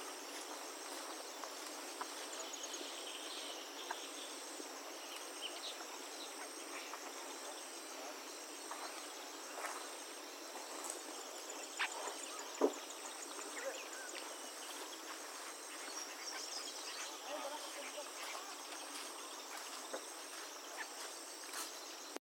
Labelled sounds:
Madagascar Starling (Hartlaubius auratus)
- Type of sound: song